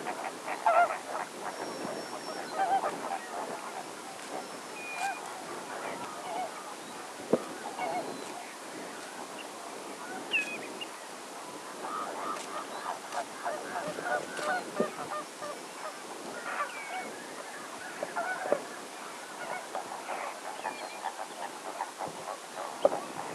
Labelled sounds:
Greater Flamingo (Phoenicopterus roseus)
- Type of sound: call